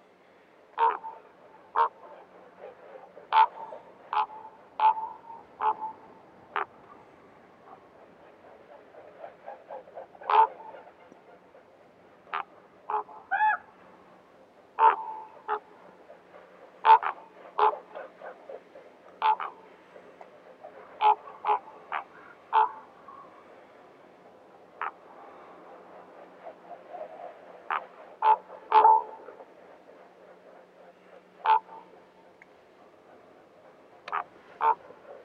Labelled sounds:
Northern Raven (Corvus corax)